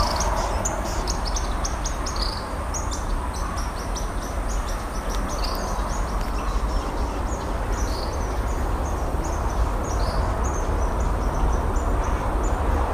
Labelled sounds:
Tropical Kingbird (Tyrannus melancholicus)
- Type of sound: begging call, call, song
- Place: Hassayampa River Preserve, Wickenburg, Maricopa County, Arizona, United States
- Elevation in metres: 600
- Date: 2017-08-29 17:30